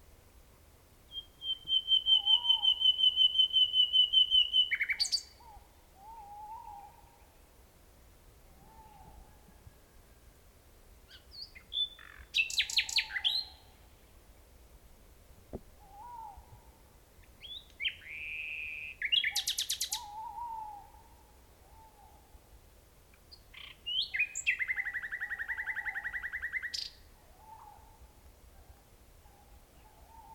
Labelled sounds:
Common Nightingale (Luscinia megarhynchos)
- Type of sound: song